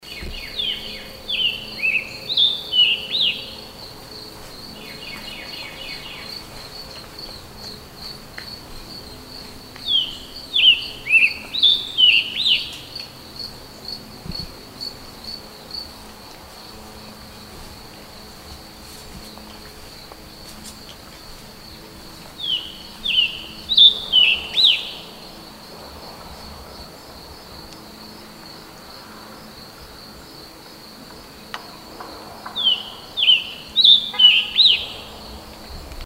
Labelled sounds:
Scarlet Tanager (Piranga olivacea)
- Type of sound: song
- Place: Foothills Parkway, Walland, Tennessee, United States
- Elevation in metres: 1000
- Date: 2012-05-05
- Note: Singing from the top of a large poplar